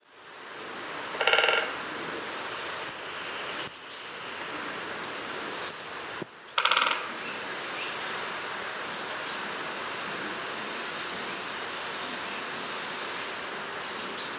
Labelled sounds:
Great Spotted Woodpecker (Dendrocopos major)
- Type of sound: drumming
- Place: Fulenbach, Olten, Solothurn, Switzerland
- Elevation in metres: 420
- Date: 2018-01-27 11:04